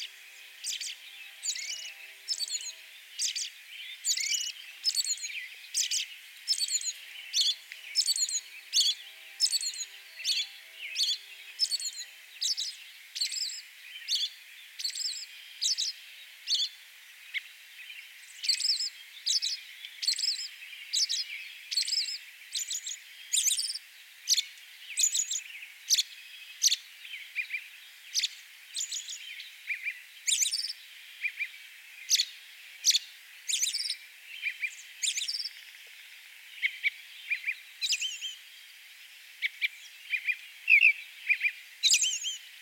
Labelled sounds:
American Robin (Turdus migratorius)
- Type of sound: song